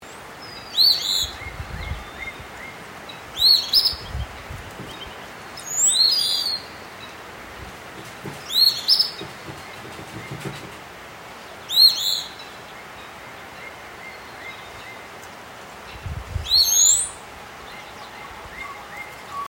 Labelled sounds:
Eastern Phoebe (Sayornis phoebe)
- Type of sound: song
- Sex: male
- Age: adult
- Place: Williamsburg, Hampshire County, Massachusetts, United States
- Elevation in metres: 260
- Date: 2024-03-31 10:00
- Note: About 10m away in yard on edge of deciduous forest